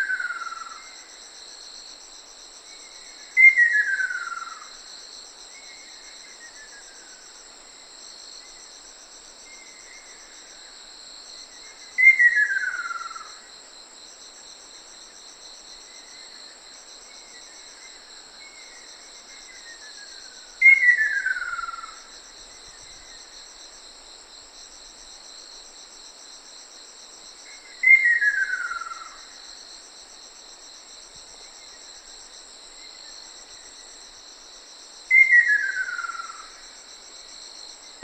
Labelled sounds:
Ruddy Kingfisher (Halcyon coromanda)
- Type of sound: song